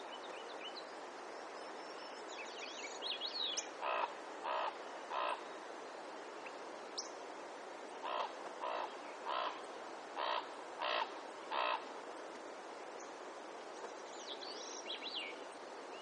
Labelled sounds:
Northern Raven (Corvus corax)
- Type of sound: call